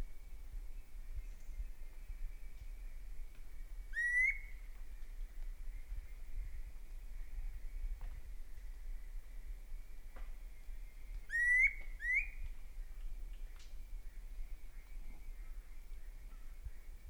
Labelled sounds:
Santa Marta Antpitta (Grallaria bangsi)
- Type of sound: song